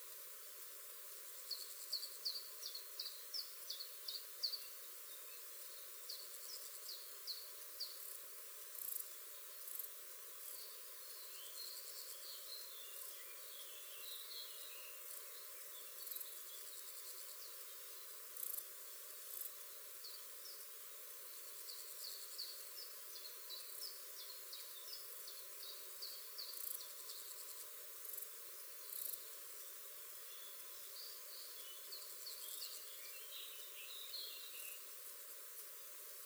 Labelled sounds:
Common Chiffchaff (Phylloscopus collybita)